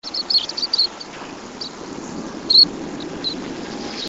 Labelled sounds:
Least Sandpiper (Calidris minutilla)
- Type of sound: call
- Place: Kingston Steam Plant, Roane co, Tennessee, United States
- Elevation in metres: 100
- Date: 2008-09-06
- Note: Several birds moving through the flooded ball fields after heavy rains, taking short flights